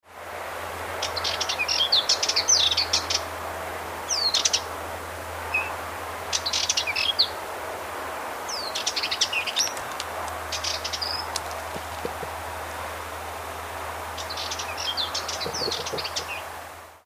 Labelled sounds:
Sardinian Warbler (Curruca melanocephala)
- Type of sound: song
- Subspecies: melanocephala
- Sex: male
- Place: Barranco de la Torre, Fuerteventura, Spain
- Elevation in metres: 60
- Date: 2008-03-07 11:00